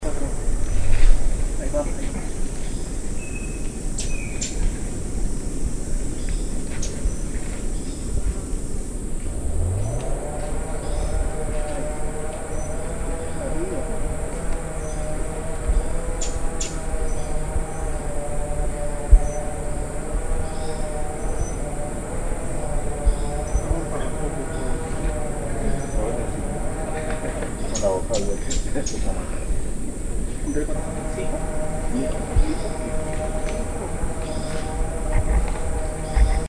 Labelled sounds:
Wedge-billed Woodcreeper (Glyphorynchus spirurus)
- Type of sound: call
- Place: Bahía Solano, Choco, Colombia
- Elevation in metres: 20
- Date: 2012-11-22 08:30